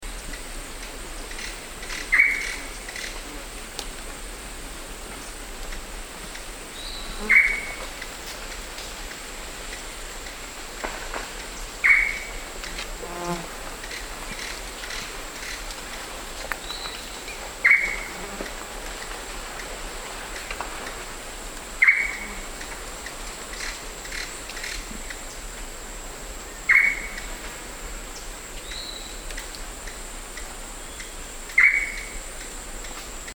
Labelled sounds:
Black-faced Antthrush (Formicarius analis)
- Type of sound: call
- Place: Puerto Rico, Manuripi, Pando Department, Bolivia
- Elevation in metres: 170
- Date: 2019-08-10 12:44